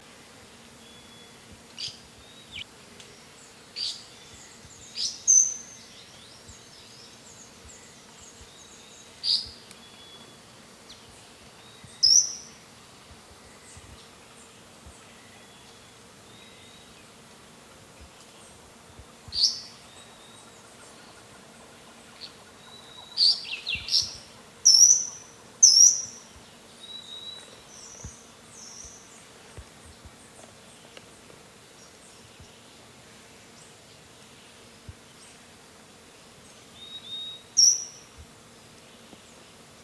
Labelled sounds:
Ochre-lored Flatbill (Tolmomyias flaviventris)